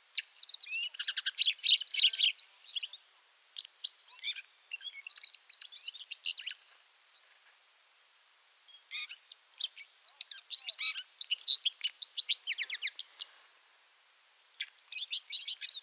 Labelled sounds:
Lawrence's Goldfinch (Spinus lawrencei)